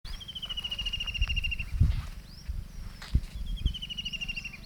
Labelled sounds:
White-throated Kingfisher (Halcyon smyrnensis)
- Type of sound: alarm call, call, flight call
- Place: FULGAON, JALGAON, MAHARASHTRA, India
- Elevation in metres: 200
- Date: 2017-11-05